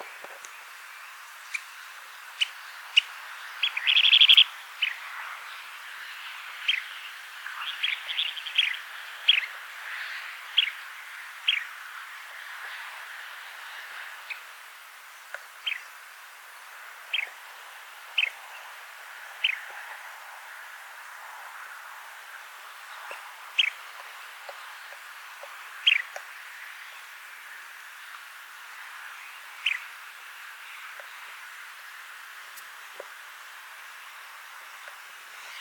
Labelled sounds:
Kentish Plover (Charadrius alexandrinus)
- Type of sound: flight call
- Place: Hyères, Var, Provence-Alpes-Côte d'Azur, France
- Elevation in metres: 0
- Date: 2017-04-26 18:30